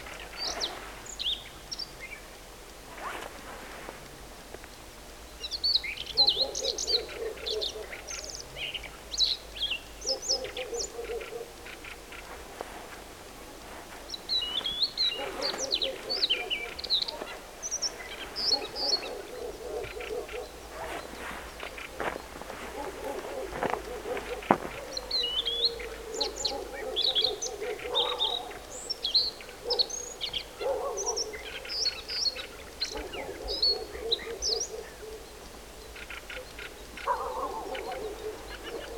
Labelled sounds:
Siberian Rubythroat (Calliope calliope)
- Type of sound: song